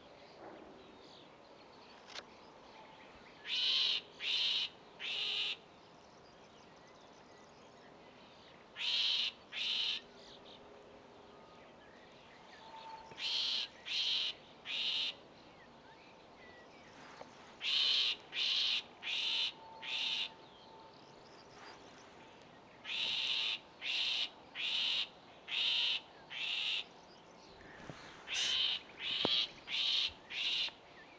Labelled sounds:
Great Grey Shrike (Lanius excubitor)
- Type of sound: alarm call